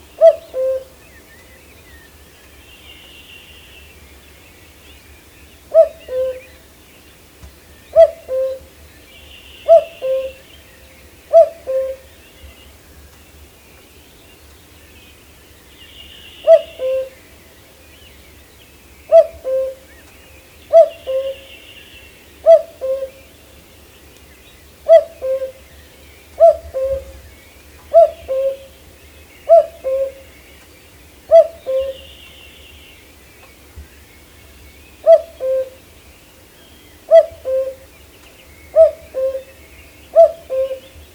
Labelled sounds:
Common Cuckoo (Cuculus canorus)
- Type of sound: song